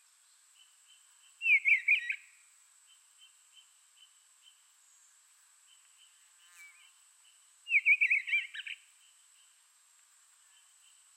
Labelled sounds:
Eastern Bluebird (Sialia sialis)